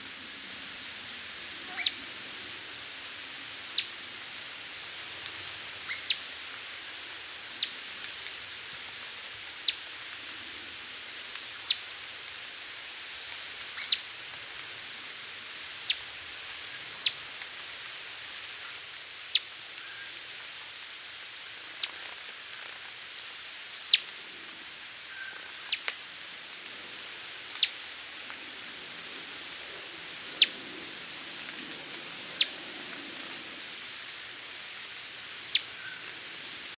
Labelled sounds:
Grey-bellied Spinetail (Synallaxis cinerascens)
- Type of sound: call